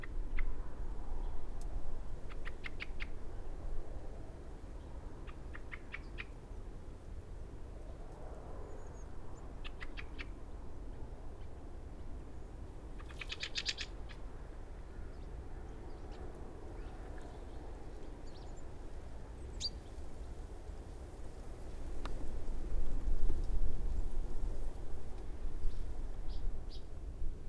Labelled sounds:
Fieldfare (Turdus pilaris)
- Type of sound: call, flight call
- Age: adult
- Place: Ryedale District (near West Lutton), North Yorkshire, England, United Kingdom
- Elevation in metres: 100
- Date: 2022-01-05 07:58